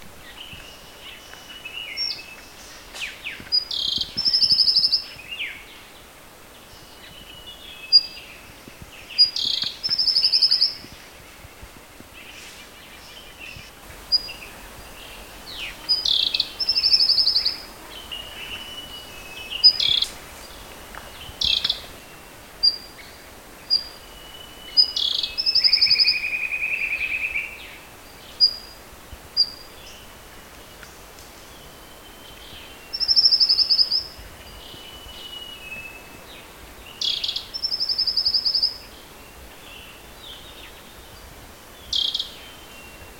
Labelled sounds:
Little Pied Flycatcher (Ficedula westermanni)
- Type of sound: call, song
- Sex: male
- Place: Doi Lang West Slope, Doi Pha Hom Pok National Park, Fang, Chiang Mai, Thailand
- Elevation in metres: 1700
- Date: 2014-02-26 16:00
- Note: One male in middle storey on evergreen forest slope at 1600m